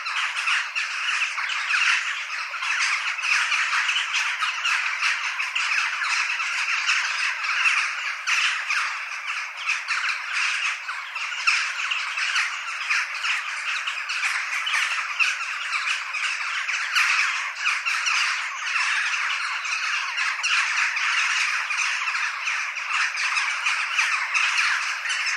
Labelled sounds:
Western Jackdaw (Coloeus monedula)
- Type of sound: call